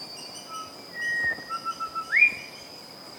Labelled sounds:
Niceforo's Wren (Thryophilus nicefori)
- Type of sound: song
- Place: Floridablanca, Santander, Colombia
- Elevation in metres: 1300
- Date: 2021-12-01 07:00